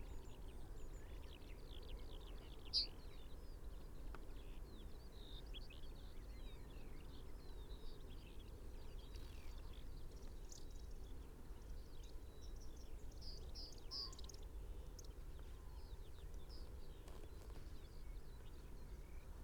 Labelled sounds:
Yellowhammer (Emberiza citrinella)
- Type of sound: call